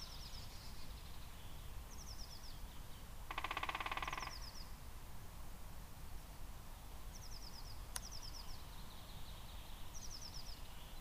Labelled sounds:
Great Spotted Woodpecker (Dendrocopos major)
- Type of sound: drumming
- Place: I 13 Myran Falun, Dalarnas län, Sweden
- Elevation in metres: 160
- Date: 2017-04-08 06:30